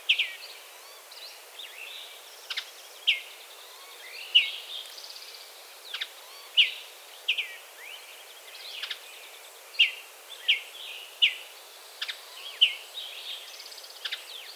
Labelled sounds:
Western Bluebird (Sialia mexicana)
- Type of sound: song